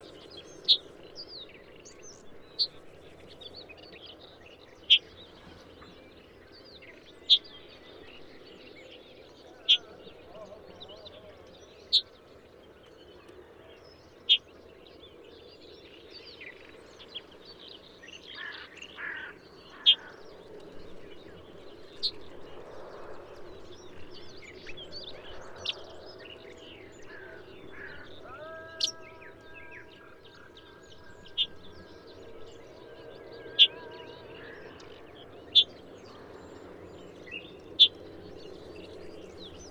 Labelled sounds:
Red-headed Bunting (Emberiza bruniceps)
- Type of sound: call
- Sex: male
- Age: adult
- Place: Aman Kutan, Uzbekistan
- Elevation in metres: 1725
- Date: 2006-05-18 09:30
- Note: Location not exactly correct, but must be close